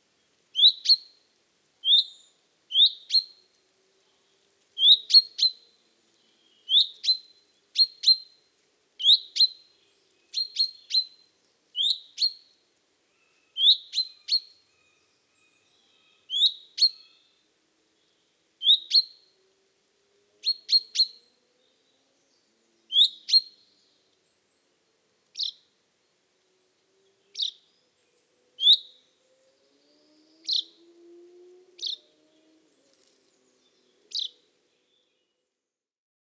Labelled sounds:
Common Chaffinch (Fringilla coelebs)